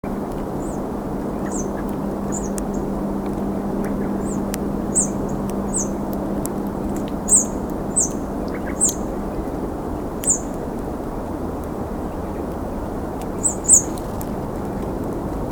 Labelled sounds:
Hawfinch (Coccothraustes coccothraustes)
- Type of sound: call
- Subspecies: coccothraustes
- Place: Cheboksary, gorod Cheboksary, Республика Чувашская - Чувашия, Russian Federation
- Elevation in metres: 190
- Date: 2014-12-16 12:00